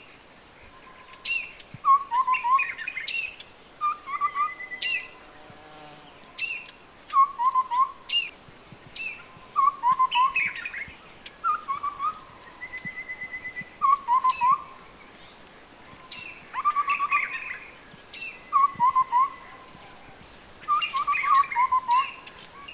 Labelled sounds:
White-browed Scimitar Babbler (Pomatorhinus schisticeps)